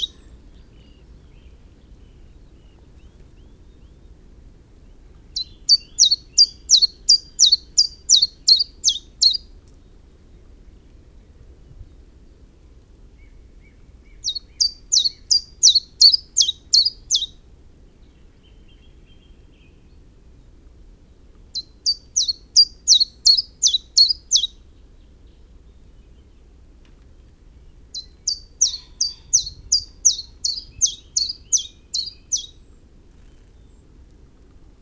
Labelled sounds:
Common Chiffchaff (Phylloscopus collybita)
- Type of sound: song